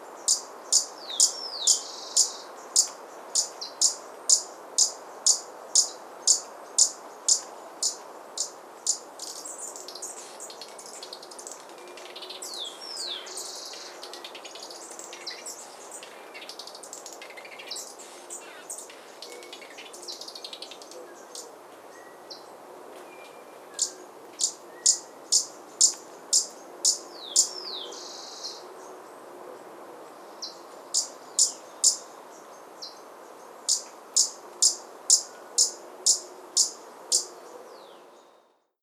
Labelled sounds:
Sparkling Violetear (Colibri coruscans)
- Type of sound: song